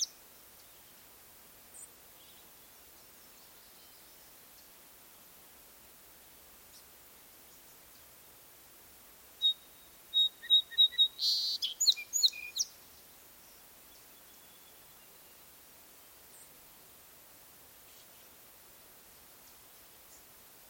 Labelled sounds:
Song Sparrow (Melospiza melodia)
- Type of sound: song